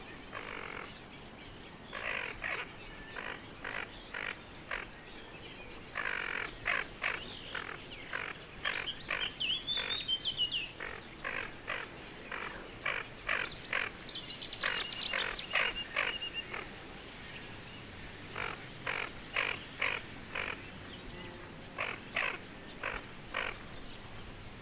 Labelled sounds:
Tufted Duck (Aythya fuligula)
- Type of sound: call
- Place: Ham Wall, Somerset, England, United Kingdom
- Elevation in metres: 0
- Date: 2020-05-19 20:14
- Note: Calling from open water within a reedbed. Recorded with an Olympus LS-12 and Sennheiser ME66 handheld. Edited to remove some handling noise